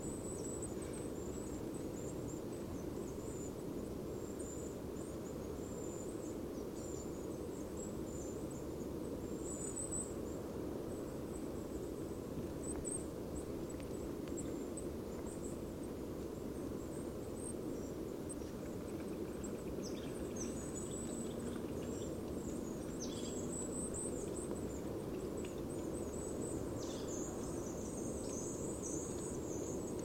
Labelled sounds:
Common Firecrest (Regulus ignicapilla)
- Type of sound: call